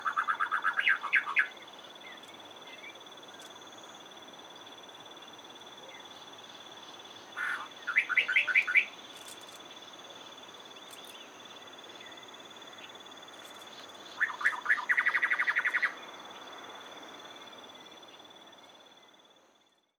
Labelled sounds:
Lesser Swamp Warbler (Acrocephalus gracilirostris)
- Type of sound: song
- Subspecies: parvus
- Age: adult
- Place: Nyarutarama Lake, Kigali City, Rwanda
- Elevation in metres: 1400
- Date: 2023-07-23 07:00